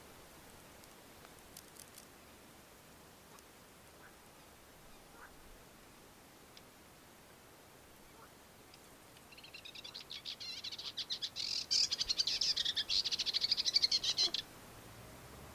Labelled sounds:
Sykes's Warbler (Iduna rama)
- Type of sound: song